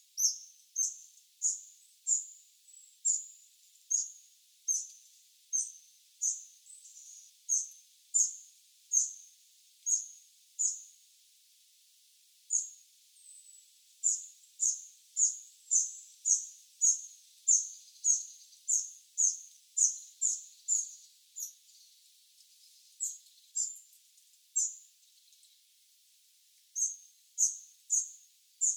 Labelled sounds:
Eurasian Wren (Troglodytes troglodytes)
- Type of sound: begging call